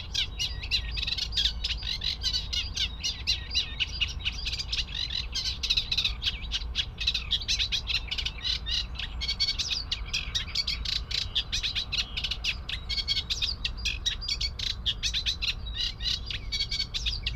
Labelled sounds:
Eurasian Reed Warbler (Acrocephalus scirpaceus)
- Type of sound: song